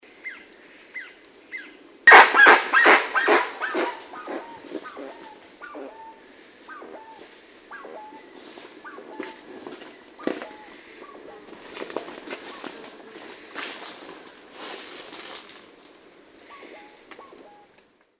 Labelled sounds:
Spix's Guan (Penelope jacquacu)
- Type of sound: song
- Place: Cristalino Jungle Lodge, MT, Brazil
- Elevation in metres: 250
- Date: 2003-04-04 12:04